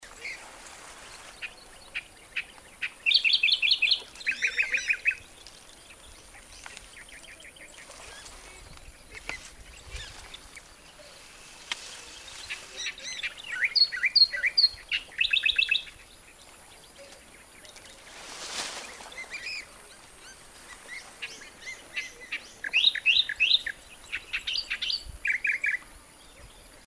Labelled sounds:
Australian Reed Warbler (Acrocephalus australis)
- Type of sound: song
- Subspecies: sumbae
- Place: Hisiu swamp, Brown River area, near Port Moresby, Papua New Guinea
- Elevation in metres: 25
- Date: 2009-07-23 10:00
- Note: This is treated as Clamorous Reed Warbler race sumbae by some